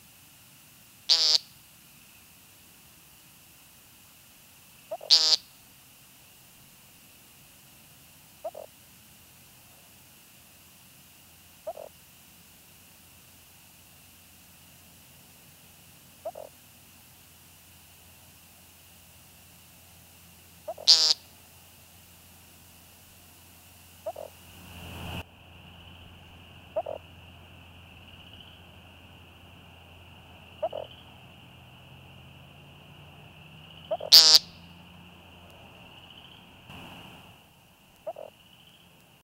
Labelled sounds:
American Woodcock (Scolopax minor)
- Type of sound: song